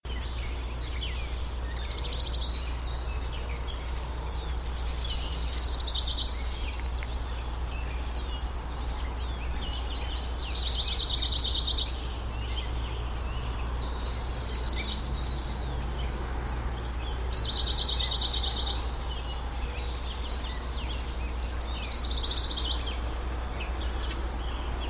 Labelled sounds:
Pine Warbler (Setophaga pinus)
- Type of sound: song
- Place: West Boylston, Worcester, Massachusetts, United States
- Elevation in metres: 140
- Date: 2013-06-29 08:00
- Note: Odd song coming from this pine. Saw it on the tree tops and watched the bill move but it almost sounds as if it's doing a lazy job and just doing it as a sense of morning duty!